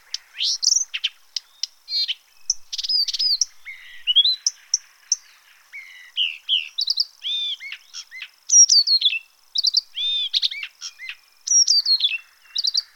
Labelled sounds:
Blyth's Reed Warbler (Acrocephalus dumetorum)